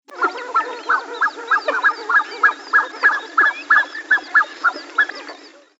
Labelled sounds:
Black-necked Swan (Cygnus melancoryphus)
- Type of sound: call
- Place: Saladillo, Buenos Aires, Argentina
- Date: 1986-01-11